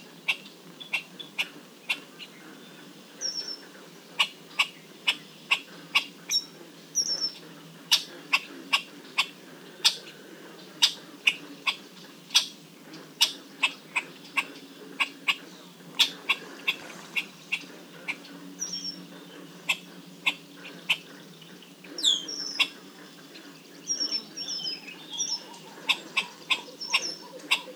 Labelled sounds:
Red-winged Blackbird (Agelaius phoeniceus)